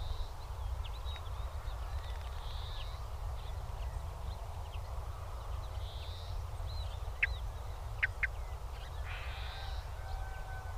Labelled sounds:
Common Blackbird (Turdus merula)
- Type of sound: call